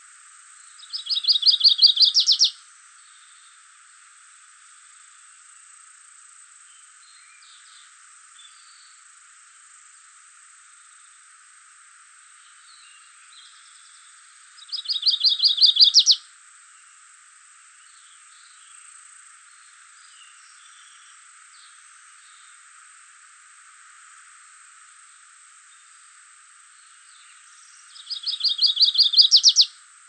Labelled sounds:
Grace's Warbler (Setophaga graciae)
- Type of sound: song
- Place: Dolores Co., Colorado, United States
- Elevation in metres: 2000
- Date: 2005-06-18 14:00